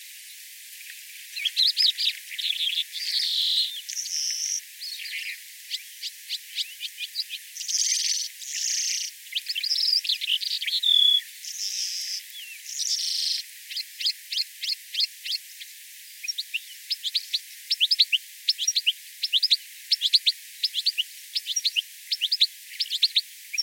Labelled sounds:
Calandra Lark (Melanocorypha calandra)
- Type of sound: song
- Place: Zona de Interés Regional Llanos de Cáceres y Sierra de Fuentes (near Cáceres), Cáceres, Extremadura, Spain
- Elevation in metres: 440
- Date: 2015-04-26 16:00